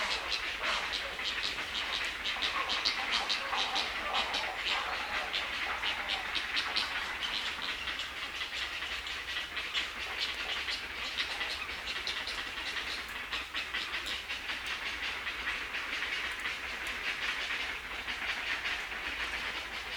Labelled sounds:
Grey Heron (Ardea cinerea)